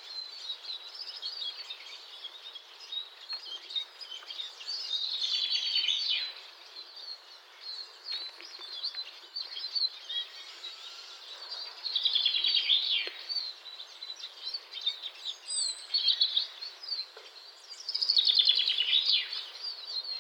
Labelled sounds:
Eurasian Siskin (Spinus spinus)